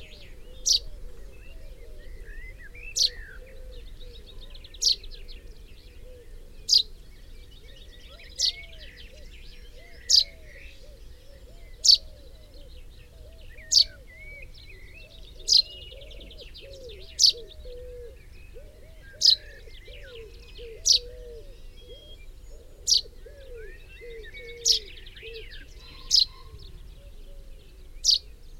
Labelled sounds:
Common Chaffinch (Fringilla coelebs)